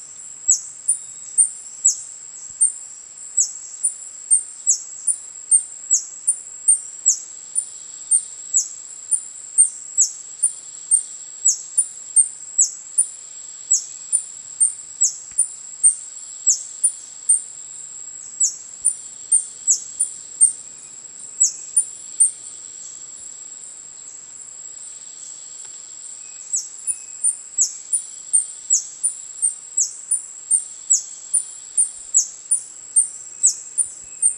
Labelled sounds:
Tooth-billed Hummingbird (Androdon aequatorialis)
- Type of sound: song